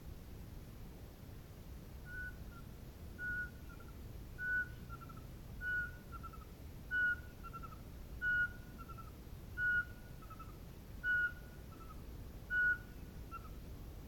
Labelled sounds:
Eurasian Pygmy Owl (Glaucidium passerinum)
- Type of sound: song
- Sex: male
- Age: adult
- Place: Niedersachsen, Germany
- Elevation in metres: 60
- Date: 2021-03-02 17:58